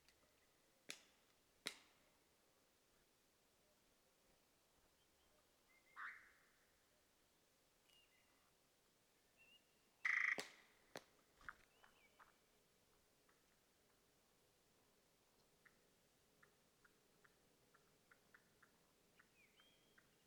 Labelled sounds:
European Nightjar (Caprimulgus europaeus)
- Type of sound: call, song
- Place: Yremossen, Hjo, Västergötland, Sweden
- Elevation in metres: 220
- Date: 2015-06-16 22:40